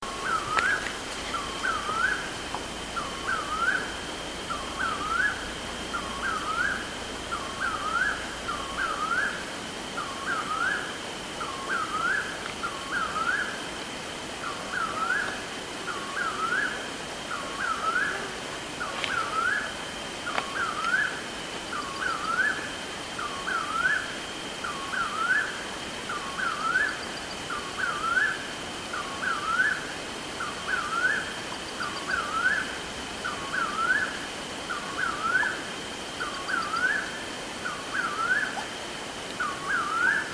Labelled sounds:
Silky-tailed Nightjar (Antrostomus sericocaudatus)
- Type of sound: call, song
- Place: Nova Veneza, Santa Catarina, Brazil
- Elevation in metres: 250
- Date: 2013-08-21 18:30